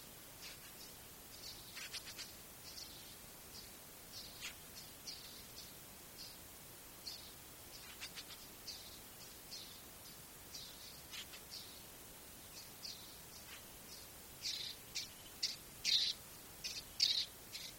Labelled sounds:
Sunda Bush Warbler (Horornis vulcanius)
- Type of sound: call